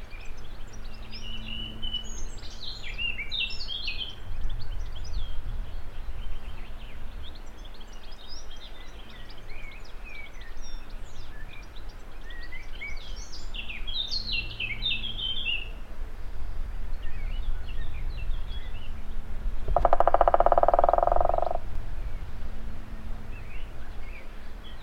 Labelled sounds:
White-backed Woodpecker (Dendrocopos leucotos)
- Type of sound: drumming